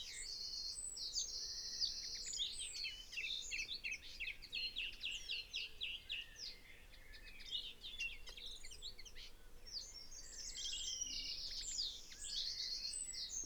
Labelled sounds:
Common Reed Bunting (Emberiza schoeniclus)
- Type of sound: song
- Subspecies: schoeniclus
- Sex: male
- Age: adult
- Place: Ryedale District (near Helperthorpe), North Yorkshire, England, United Kingdom
- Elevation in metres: 80
- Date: 2021-05-16 05:44